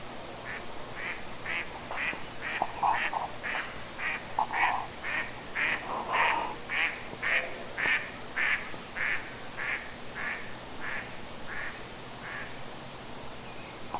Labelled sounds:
Mallard (Anas platyrhynchos)
- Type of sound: Call
- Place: Michigan, Dearborn, United States
- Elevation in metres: 180
- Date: 1994-04-21
- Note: Single female in flight